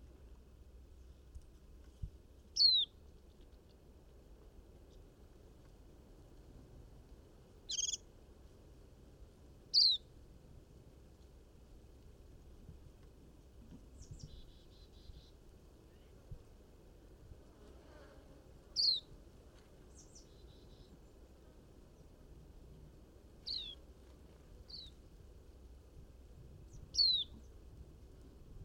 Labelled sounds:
Chestnut-flanked White-eye (Zosterops erythropleurus)
- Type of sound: call